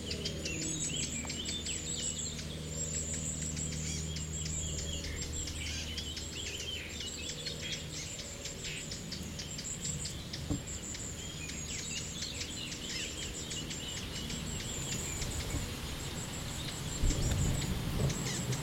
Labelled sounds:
Long-tailed Tit (Aegithalos caudatus)